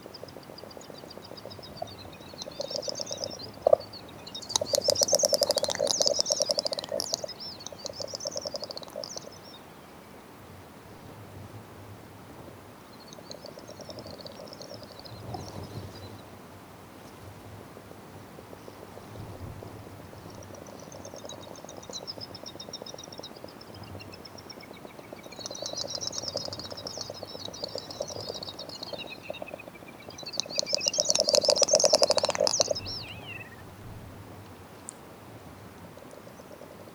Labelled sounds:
Great Snipe (Gallinago media)
- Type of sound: song